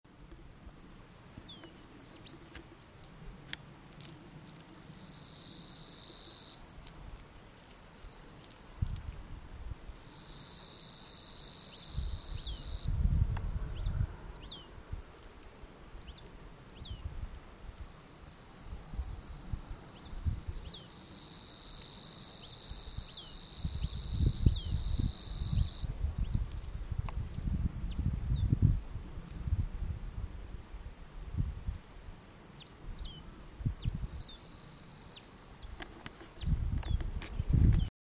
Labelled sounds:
Eurasian Penduline Tit (Remiz pendulinus)
- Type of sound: call
- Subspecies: pendulinus
- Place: Toky, Pidvolochys'kyi district, Ternopil's'ka oblast, Ukraine
- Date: 2014-04-22